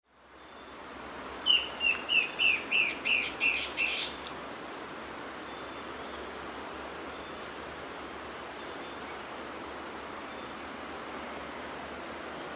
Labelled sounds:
Peruvian Warbling Antbird (Hypocnemis peruviana)
- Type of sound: song
- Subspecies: saturata
- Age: adult
- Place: Tundayme (Valle del Quimi), El Pangui, Zamora Chinchipe, Ecuador
- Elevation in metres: 1000
- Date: 2021-06-15 07:30